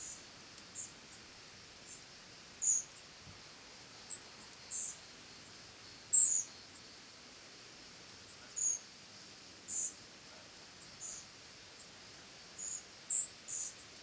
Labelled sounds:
Mediterranean Flycatcher (Muscicapa tyrrhenica)
- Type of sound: call